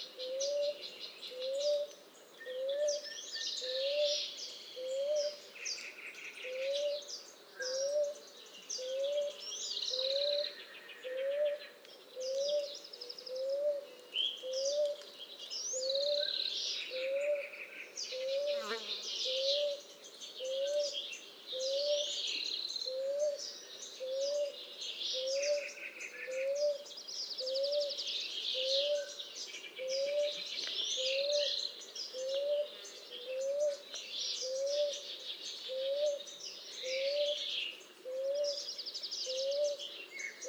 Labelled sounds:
Common Ground Dove (Columbina passerina)
- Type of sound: song